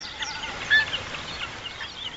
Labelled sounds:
Eurasian Coot (Fulica atra)
- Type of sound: call
- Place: Poretskiy rayon, Chuvashia, Russian Federation
- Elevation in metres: 90
- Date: 2013-04-21 07:00